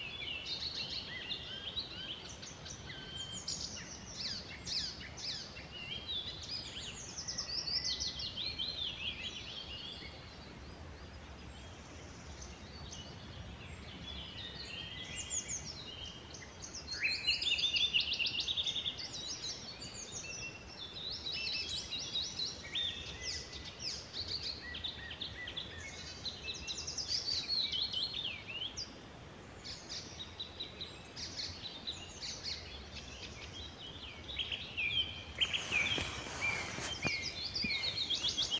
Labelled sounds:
Icterine Warbler (Hippolais icterina)
- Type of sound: song